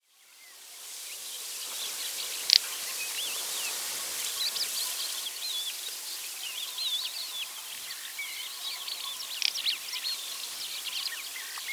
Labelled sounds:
Little Bustard (Tetrax tetrax)
- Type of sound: song
- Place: Cáceres, Cáceres, Extremadura, Spain
- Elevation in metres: 440
- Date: 2017-05-01 06:30